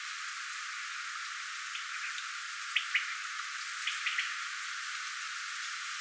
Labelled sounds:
Common Quail (Coturnix coturnix)
- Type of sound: flight call, nocturnal flight call
- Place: tuin Guus, Laplacestraat Amsterdam, Netherlands
- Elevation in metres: 0
- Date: 2020-06-12 03:00